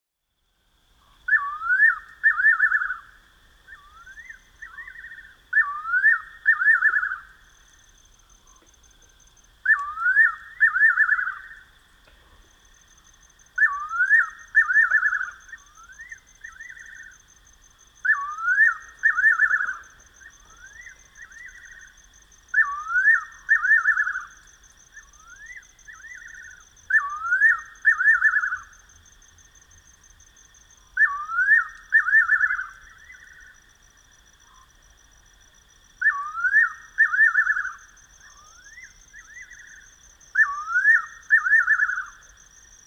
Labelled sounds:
Fiery-necked Nightjar (Caprimulgus pectoralis)
- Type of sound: song
- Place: Kafue National Park, Zambia
- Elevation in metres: 1100
- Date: 2023-08-27 04:00